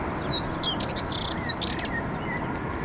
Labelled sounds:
Sardinian Warbler (Curruca melanocephala)
- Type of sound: song
- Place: Marrakesh Menara Airport (near Marrakech), Marrakesh, Marrakesh-Safi, Morocco
- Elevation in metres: 480
- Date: 2014-03-29 13:09